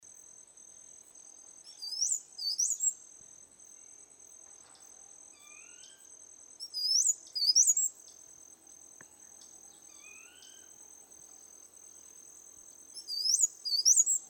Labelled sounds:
Canebrake Wren (Cantorchilus zeledoni)
- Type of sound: song
- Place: La Selva Biological Station, Sarapiqui, Heredia, Costa Rica
- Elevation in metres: 60
- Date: 2010-02-11 10:52
- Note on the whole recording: Short song phrases given by one individual (presumably the male) before its mate joins in for a duet phrase at 0:34. After broadcast of song